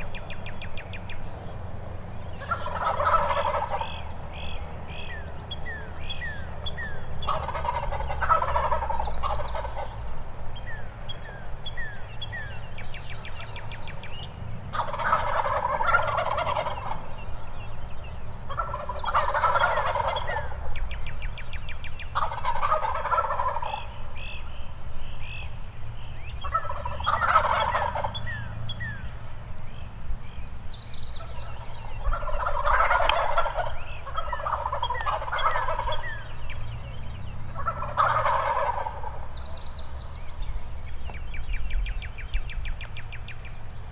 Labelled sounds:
Wild Turkey (Meleagris gallopavo)
- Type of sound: song